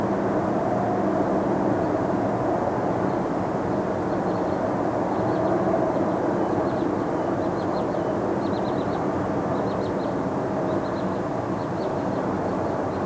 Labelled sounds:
Wood Sandpiper (Tringa glareola)
- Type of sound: flight call, nocturnal flight call
- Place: Villeneuve-d'Ascq, Nord, Hauts-de-France, France
- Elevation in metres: 40
- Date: 2020-08-17 04:53